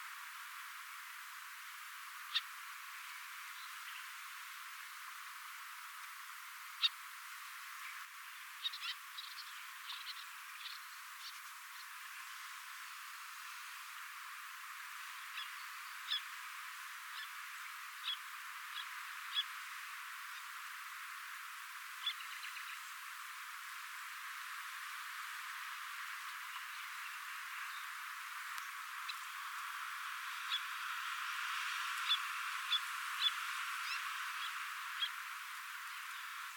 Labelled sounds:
Little Tern (Sternula albifrons)
- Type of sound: flight call
- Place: Fleury, Aude, Languedoc-Roussillon, France
- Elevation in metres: 0
- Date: 2015-05-22 08:00